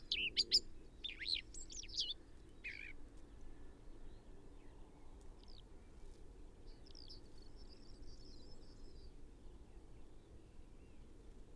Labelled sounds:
Common Whitethroat (Curruca communis)